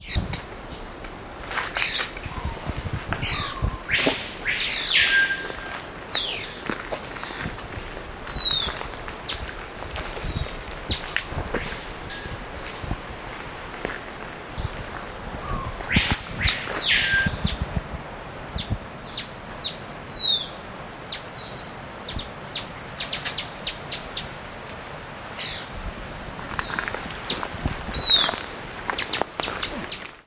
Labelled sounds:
White-plumed Antbird (Pithys albifrons)
- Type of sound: call
- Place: La Escalera, Bolívar, Venezuela
- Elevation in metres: 1400
- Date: 2015-02-01 00:00
- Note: diffrent calls